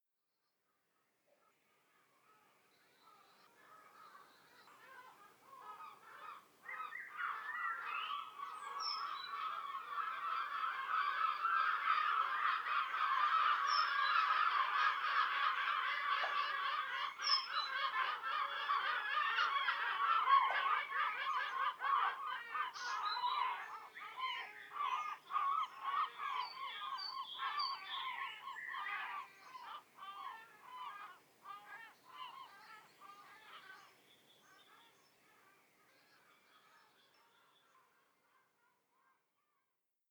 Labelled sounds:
Lesser Black-backed Gull (Larus fuscus)
- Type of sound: flight call
- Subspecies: graellsii
- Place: Arnhem, Arnhem, Gelderland, Netherlands
- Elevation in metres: 10
- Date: 2017-04-03 06:09